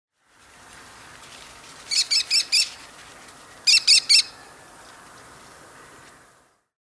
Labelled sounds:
American Kestrel (Falco sparverius)
- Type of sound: flight call
- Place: Tijuana River Valley, Sunset Park, San Diego, California, United States
- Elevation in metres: 10
- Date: 2018-11-12 06:37